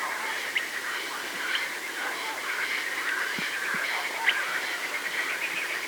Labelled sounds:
Spotted Crake (Porzana porzana)
- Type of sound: call, song
- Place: Soulaire-et-Bourg, Maine-et-Loire, Pays de la Loire, France
- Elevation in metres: 20
- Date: 2019-05-26 04:00